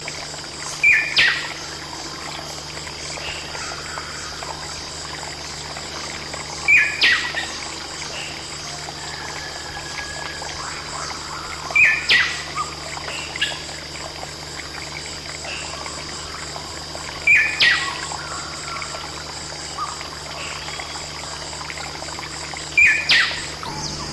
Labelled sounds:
Black-sided Robin (Poecilodryas hypoleuca)
- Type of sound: song
- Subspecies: hypoleuca
- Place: Tangguh, West Papua, Indonesia
- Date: 2002-04-04 06:43